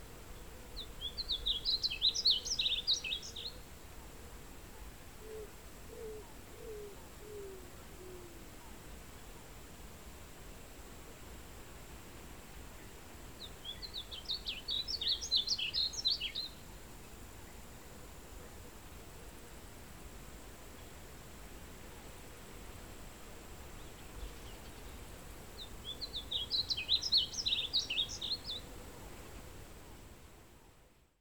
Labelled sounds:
Warbling Vireo (Vireo gilvus)
- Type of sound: song